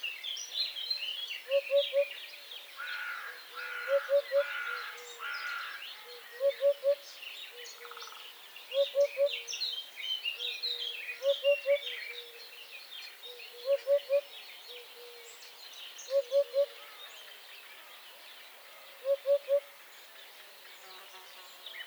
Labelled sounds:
Eurasian Hoopoe (Upupa epops)